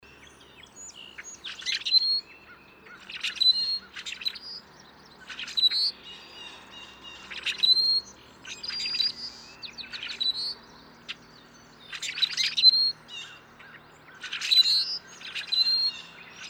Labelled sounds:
Rusty Blackbird (Euphagus carolinus)
- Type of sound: call, song
- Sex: female, male
- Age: adult
- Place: Woodmont Orchard Hollis, Hillsborough County, New Hampshire, United States
- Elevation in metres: 120
- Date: 2021-03-28 09:30